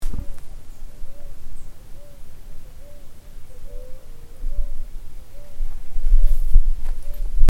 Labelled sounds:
Ruddy Ground Dove (Columbina talpacoti)
- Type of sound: call
- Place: Santa Fé de Antioquia, Antioquia, Colombia
- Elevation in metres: 800
- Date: 2017-06-25 09:00
- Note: Heard in forest edge probably from the ground?. Recording distance was at best 20 meters